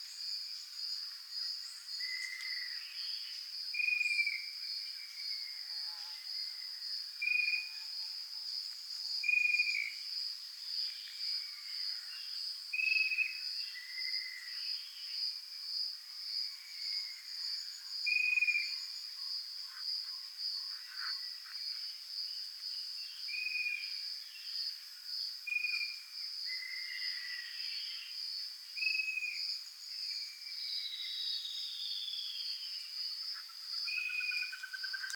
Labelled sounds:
White-bellied Pygmy Tyrant (Myiornis albiventris)
- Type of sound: call